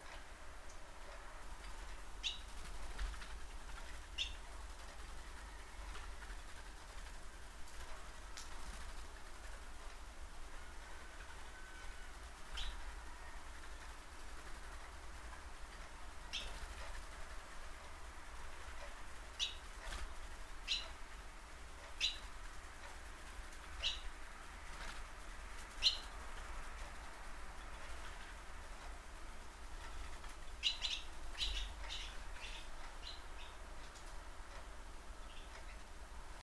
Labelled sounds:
Barn Swallow (Hirundo rustica)